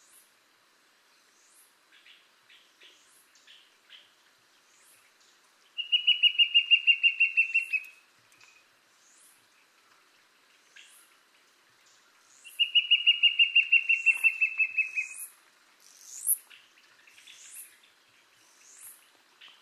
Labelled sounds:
Western Fire-eye (Pyriglena maura)